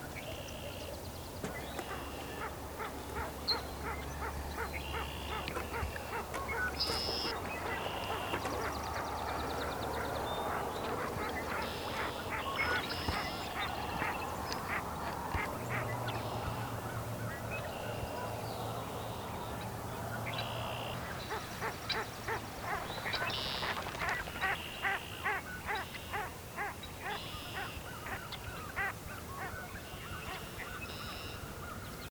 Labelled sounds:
Ring-necked Duck (Aythya collaris)
- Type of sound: call